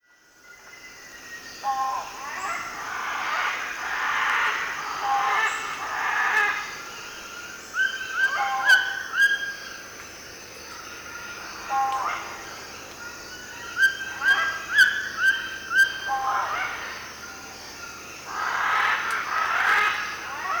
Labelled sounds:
Broad-billed Motmot (Electron platyrhynchum)
- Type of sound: song
- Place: Madre de Dios, CICRA-Los Amigos Research Station, Peru
- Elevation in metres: 280
- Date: 2010-08-21
- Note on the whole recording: E. platyrhynchum was goal of recording (regular, lower pitched notes separated by ~3s); Ramphastos tucanus and Ara ararauna very loud in background; uppertory of lowland tropical forest; Field Number: JRS 063